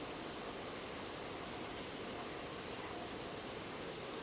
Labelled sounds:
Common Blackbird (Turdus merula)
- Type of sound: call, flight call, nocturnal flight call
- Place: Great Britain (near Meppershall), Central Bedfordshire, England, United Kingdom
- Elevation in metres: 70
- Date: 2020-11-05 04:02
- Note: Recorder runs all night in garden. No modification to recording, but 300Hz low-cut filter set on recorder. Unusual (for me) triple call, that originally had me stumped